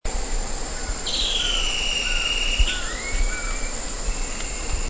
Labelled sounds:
Spix's Woodcreeper (Xiphorhynchus spixii)
- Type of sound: song
- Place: Tucuruí dam, left margin of the lake, state of Pará, Brazil
- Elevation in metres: 50
- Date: 2006-08-10 6:30
- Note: undergrowth, in secondary forest